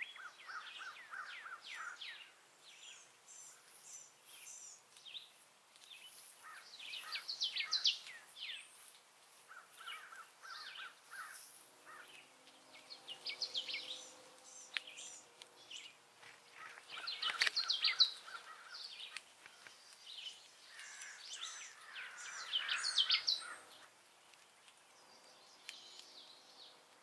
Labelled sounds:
Connecticut Warbler (Oporornis agilis)
- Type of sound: song